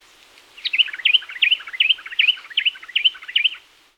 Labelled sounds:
Yellow-plumed Honeyeater (Ptilotula ornata)
- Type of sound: call, song
- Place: Irymple, New South Wales, Australia
- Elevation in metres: 190
- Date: 2016-09-14 07:30
- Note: Mallee woodland